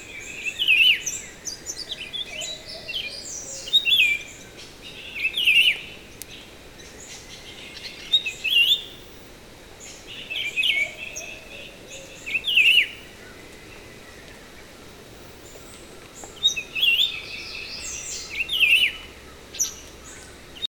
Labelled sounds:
Buff-throated Saltator (Saltator maximus)